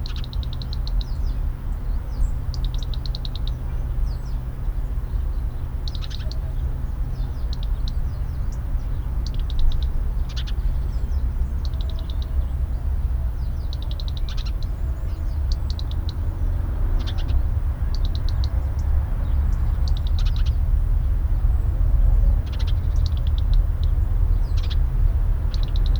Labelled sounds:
European Robin (Erithacus rubecula)
- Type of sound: alarm call